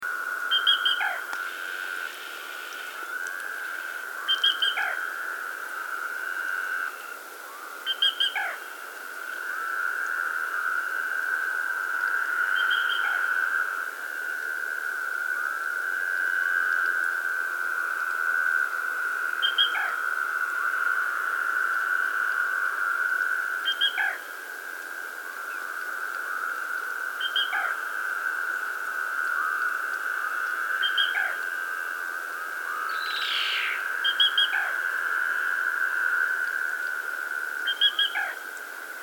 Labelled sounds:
Black Rail (Laterallus jamaicensis)
- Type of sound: song
- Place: Fort Lyon Marshes, Bent Co., Colorado, United States
- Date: 2007-04-28 23:00